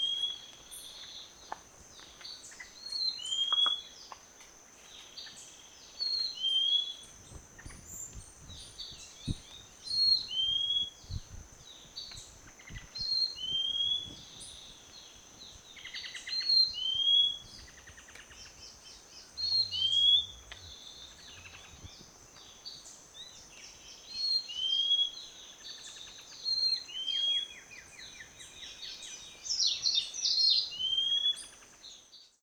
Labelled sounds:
Tawny-crowned Greenlet (Tunchiornis ochraceiceps)
- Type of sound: call